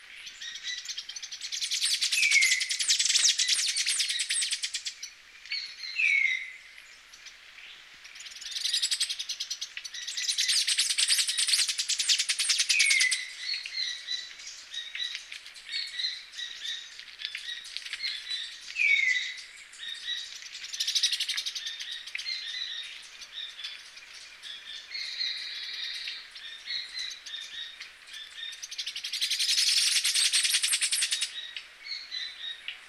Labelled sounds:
Oleaginous Hemispingus (Sphenopsis frontalis)
- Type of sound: duet
- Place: Guaramacal NP, Trujillo, Venezuela
- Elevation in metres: 1600
- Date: 1997-12-29 07:30
- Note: ID certainty 100%. (Archiv. tape 62 side B track 24 seq. A)